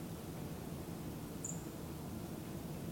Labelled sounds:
Song Thrush (Turdus philomelos)
- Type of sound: call, flight call, nocturnal flight call
- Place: Münster, Münster, Nordrhein-Westfalen, Germany
- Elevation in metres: 60
- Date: 2019-10-24 00:00